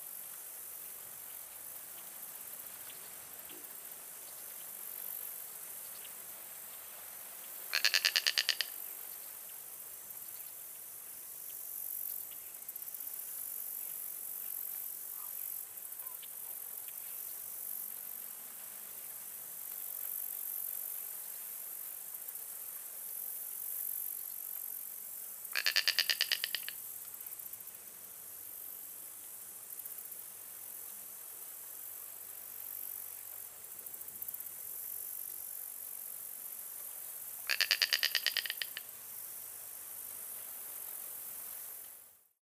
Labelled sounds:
Snail Kite (Rostrhamus sociabilis)